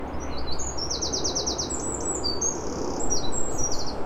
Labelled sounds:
Eurasian Wren (Troglodytes troglodytes)
- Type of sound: song
- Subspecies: troglodytes
- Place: Great Britain (near Cardiff), Cardiff, Wales, United Kingdom
- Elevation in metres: 10
- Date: 2017-06-29 10:00